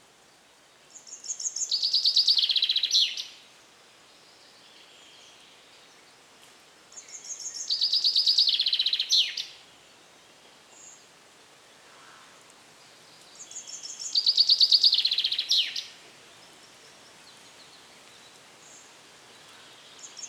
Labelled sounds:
Common Chaffinch (Fringilla coelebs)
- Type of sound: song